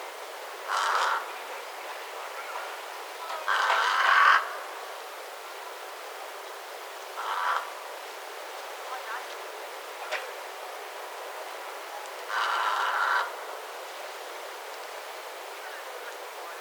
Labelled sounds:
Brown-necked Raven (Corvus ruficollis)
- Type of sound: call